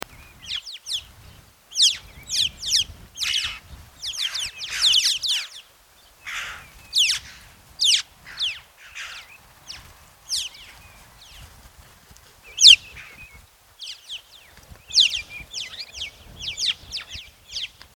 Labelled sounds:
Alpine Chough (Pyrrhocorax graculus)
- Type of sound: call
- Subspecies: graculus
- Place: Oukaimeden, High Atlas, Morocco
- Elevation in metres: 2700
- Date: 2009-02-22 08:00